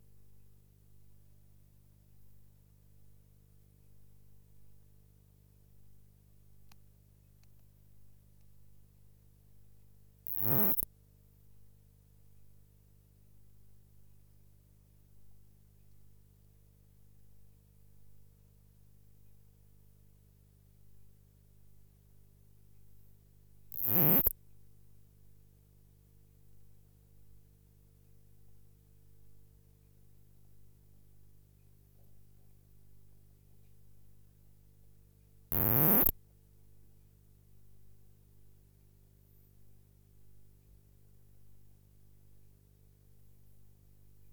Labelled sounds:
Poecilimon lodosi
- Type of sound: calling song
- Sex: male
- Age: adult
- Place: Manisa, Sipil Dagh Milli Parki (ca. 5 km südl. Manisa) (27° 26' E, 38° 33' N), elev. 1200 m, coll. K.-G. Heller, location: loc_HEL01002, Turkey
- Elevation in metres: 1200
- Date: 2001-06-06 00:00
- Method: studio recording
- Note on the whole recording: original filename: POLO0107.wav, mit Kommentar, 1 kHz Hochpass